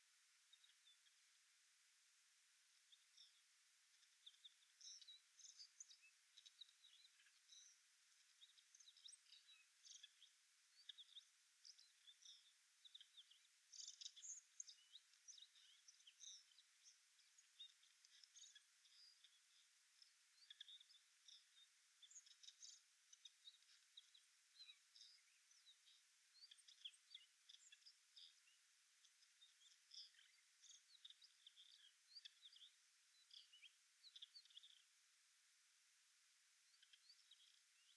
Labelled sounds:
Northern Wheatear (Oenanthe oenanthe)